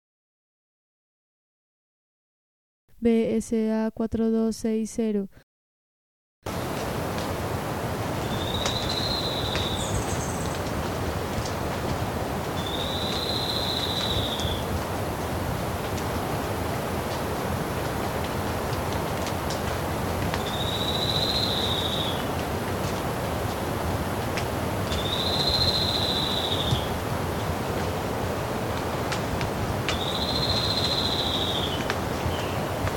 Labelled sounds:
Slaty-crowned Antpitta (Grallaricula nana)